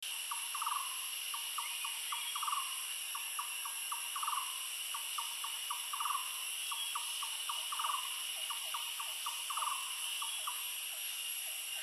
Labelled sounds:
Yellow-crowned Barbet (Psilopogon henricii)
- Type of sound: song
- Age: adult
- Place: Jerantut District (near Jerantut), Pahang, Malaysia
- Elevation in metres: 110
- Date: 2005-02-23 10:54